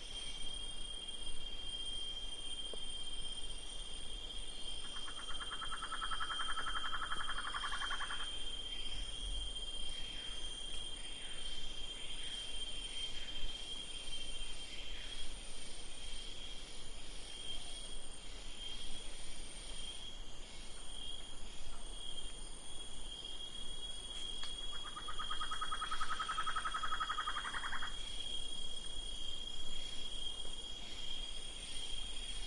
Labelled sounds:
Amazonian Antshrike (Thamnophilus amazonicus)
- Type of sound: song